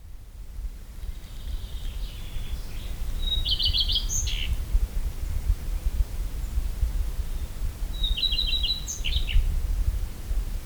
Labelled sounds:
Common Redstart (Phoenicurus phoenicurus)
- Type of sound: song
- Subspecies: phoenicurus
- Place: Satigny, Genève, Switzerland
- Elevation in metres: 480
- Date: 2013-06-02 05:30
- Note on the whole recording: A very unimaginative singer: no clear imitations